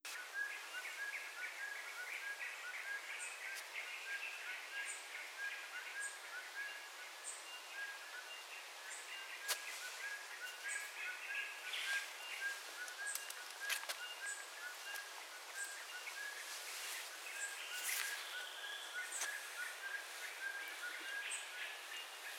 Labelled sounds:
Rüppell's Robin-Chat (Cossypha semirufa)
- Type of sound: song
- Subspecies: intercedens
- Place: Castle Forest, Mount Kenya, Kirinyaga County, Kenya
- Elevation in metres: 1900
- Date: 2022-12-14 11:14
- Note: Bird heard several times during visit to the forest. Identification based on XC753136. Amplified and high pass filter applied using Audacity